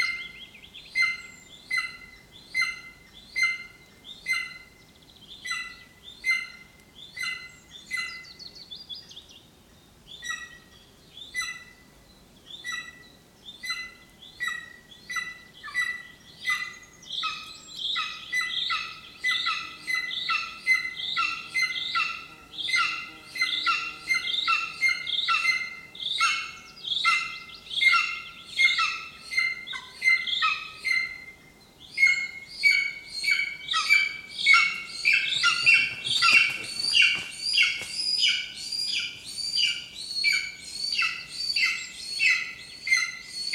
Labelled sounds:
Golden Eagle (Aquila chrysaetos)